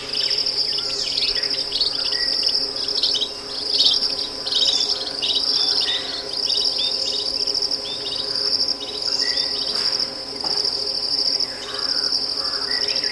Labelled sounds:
White-rumped Munia (Lonchura striata)
- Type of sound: call
- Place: Sigiriya forest, Sri Lanka
- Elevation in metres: 200
- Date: 2014-12-11 07:00